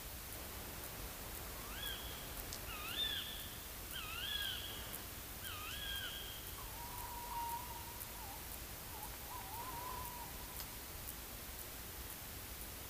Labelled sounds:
Tawny Owl (Strix aluco)
- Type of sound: song
- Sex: female
- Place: Rebigue, Haute-Garonne, Occitanie, France
- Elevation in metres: 280
- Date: 2020-10-30 00:00